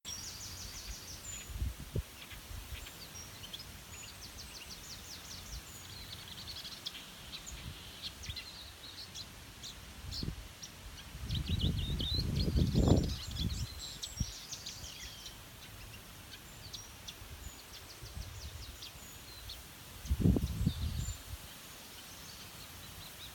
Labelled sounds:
Marsh Warbler (Acrocephalus palustris)
- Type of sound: imitation, song
- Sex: male
- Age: adult
- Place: Great Britain (near Fareham), Hampshire, England, United Kingdom
- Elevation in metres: 0
- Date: 2017-06-12 12:00
- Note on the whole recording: No playback used when I recorded this. Other observers did later on sadly. Impressive song!